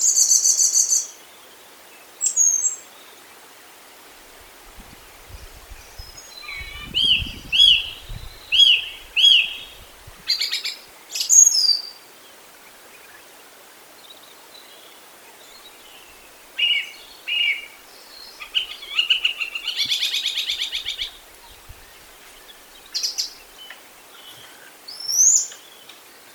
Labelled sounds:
Song Thrush (Turdus philomelos)
- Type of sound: song